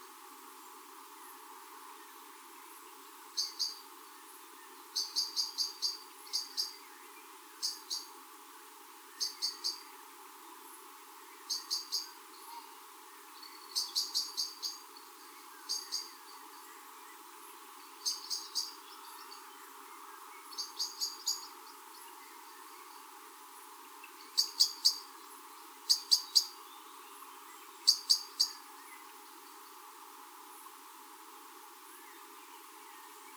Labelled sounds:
Common Blackbird (Turdus merula)